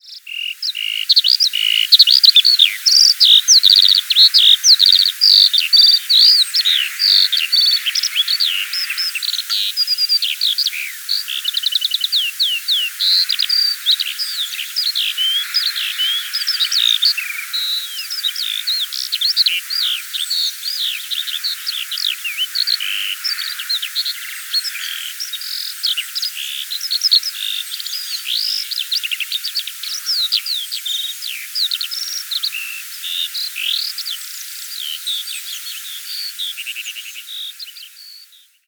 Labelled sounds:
Eurasian Skylark (Alauda arvensis)
- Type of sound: song
- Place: Levanger, Nord-Trøndelag, Norway
- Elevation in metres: 60
- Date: 2015-04-17 18:00